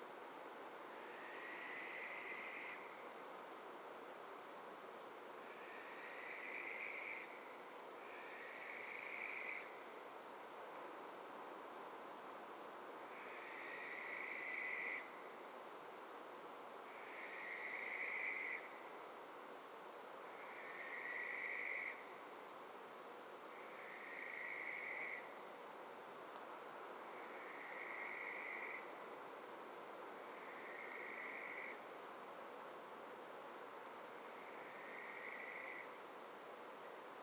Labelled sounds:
Western Barn Owl (Tyto alba)